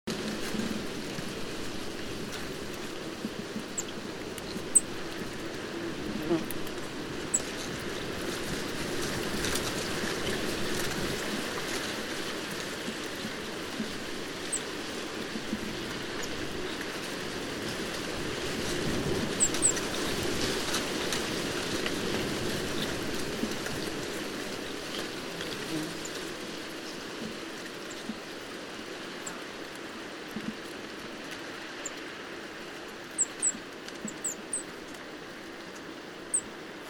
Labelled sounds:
Pardusco (Nephelornis oneilli)
- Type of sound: call
- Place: Santa Barbara, Sector San Martin, PN Yanachaga-Chemillen, Pasco, Peru
- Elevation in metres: 3450
- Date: 2010-08-18 11:25
- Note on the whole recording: 3 birds feeding in shrub/dwarf forest at edge of jalca. Recorded on a CORBIDI expedition